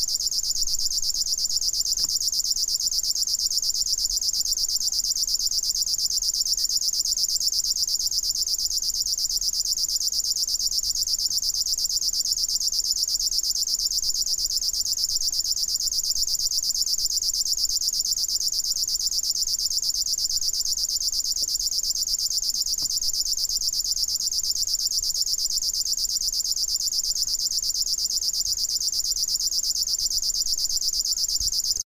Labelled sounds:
River Warbler (Locustella fluviatilis)
- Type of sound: song